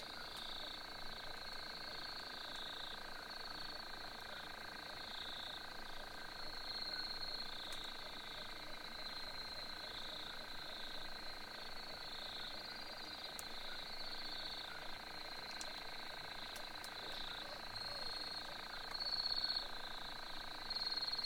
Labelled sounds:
Rufous-cheeked Nightjar (Caprimulgus rufigena)
- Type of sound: call